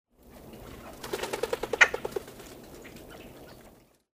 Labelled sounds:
Great-tailed Grackle (Quiscalus mexicanus)
- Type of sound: flight call
- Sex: male
- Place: Bentsen-Rio Grande SP, Texas, United States
- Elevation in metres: 40
- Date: 2016-12-20 08:21